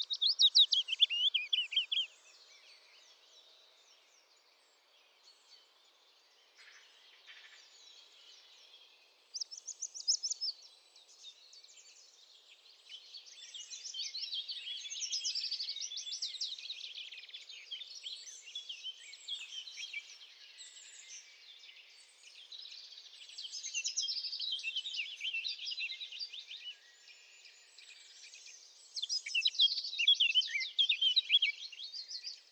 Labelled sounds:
Willow Warbler (Phylloscopus trochilus)